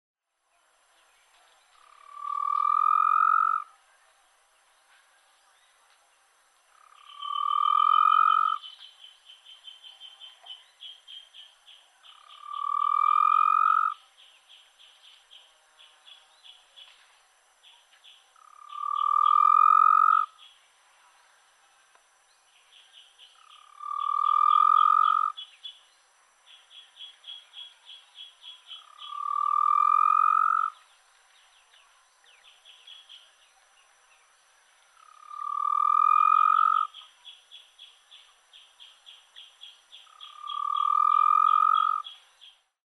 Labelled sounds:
Grauer's Warbler (Graueria vittata)
- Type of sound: song
- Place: Ruhija, Bwindi Impenetrable Forest, Kisoro, Western Region, Uganda
- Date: 2022-06-28 17:00